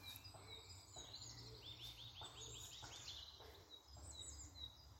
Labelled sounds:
Eurasian Nuthatch (Sitta europaea)
- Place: Great Britain (near Bebington), Merseyside, England, United Kingdom
- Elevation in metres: 50
- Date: 2020-04-08 10:30